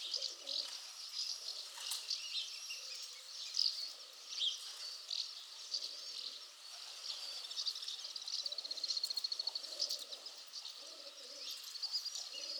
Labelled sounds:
Alpine Swift (Tachymarptis melba)